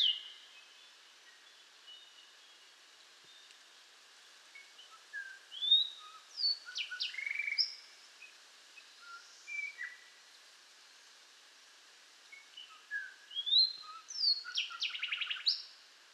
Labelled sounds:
Sinaloa Wren (Thryophilus sinaloa)
- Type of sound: song